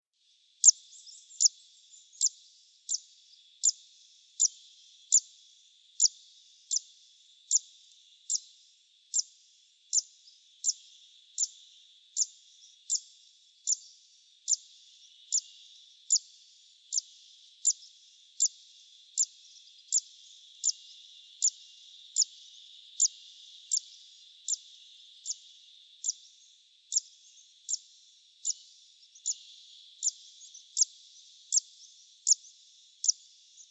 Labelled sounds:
Zitting Cisticola (Cisticola juncidis)
- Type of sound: song
- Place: Kluizendok, Oost-Vlaanderen, Belgium
- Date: 2007-09-09 10:30